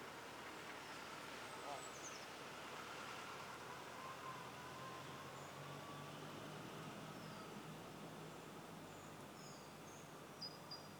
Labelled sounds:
Common Blackbird (Turdus merula)